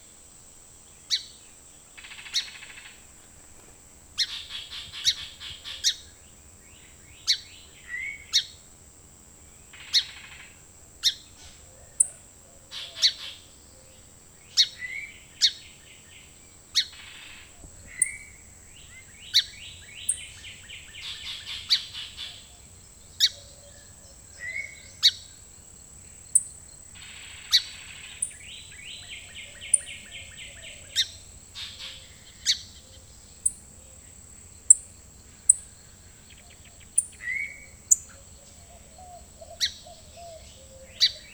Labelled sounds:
Song Sparrow (Melospiza melodia)
- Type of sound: call